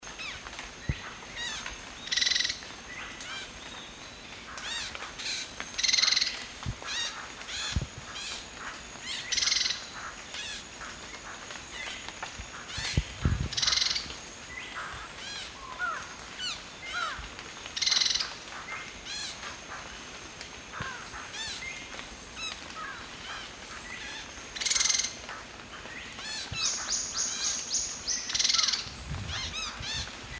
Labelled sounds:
White-flanked Antwren (Myrmotherula axillaris)
- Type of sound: call, calls, rattles
- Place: Ilha de Fora, Curuçá, Pará, Brazil
- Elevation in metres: 0
- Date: 2009-05-31 07:00